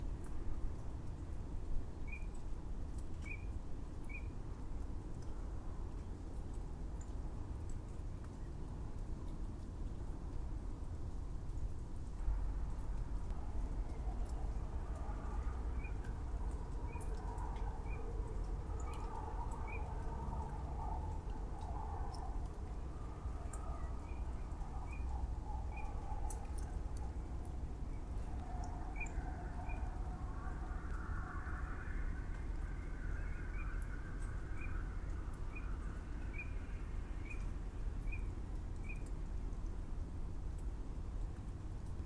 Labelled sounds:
Eurasian Teal (Anas crecca)
- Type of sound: nocturnal flight call
- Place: Jarrow, County Durham, Great Britain, United Kingdom
- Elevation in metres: 30
- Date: 2020-12-06 05:13